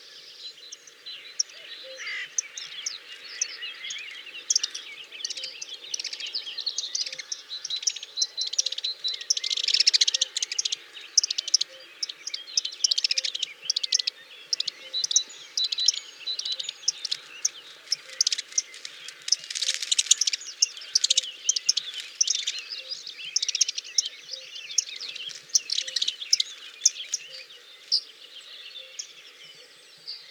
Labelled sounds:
Yellowhammer (Emberiza citrinella)
- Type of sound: alarm call, call
- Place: Saint-Pierre, Jura, Bourgogne-Franche-Comté, France
- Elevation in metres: 900
- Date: 2021-04-28 07:30